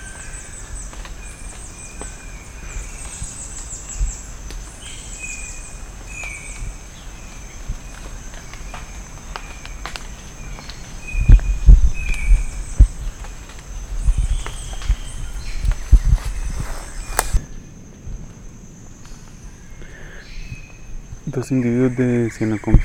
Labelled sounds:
Indigotykknebb (Cyanocompsa cyanoides)
- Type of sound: call